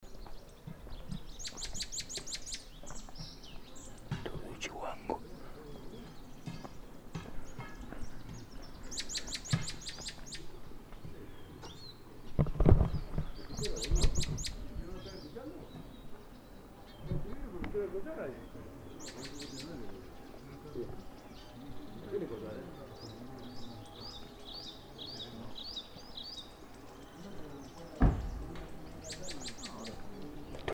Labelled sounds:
Chiguanco Thrush (Turdus chiguanco)
- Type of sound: alarm call
- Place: Yavi, Jujuy, Argentina
- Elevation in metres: 3500
- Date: 2011-02-14 10:00